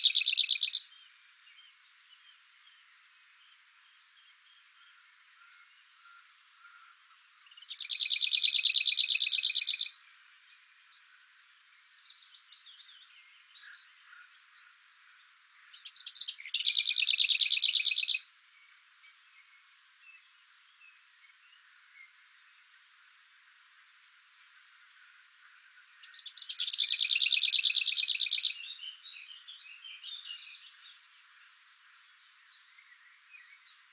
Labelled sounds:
Lesser Whitethroat (Curruca curruca)
- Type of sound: song